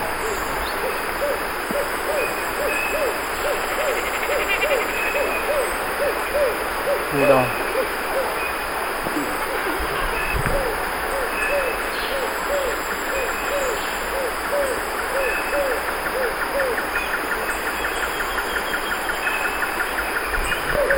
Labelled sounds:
White-crowned Hornbill (Berenicornis comatus)
- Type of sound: call
- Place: Bakalalan, Sarawak, Borneo, Malaysia
- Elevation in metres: 1100
- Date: 2015-04-04 17:00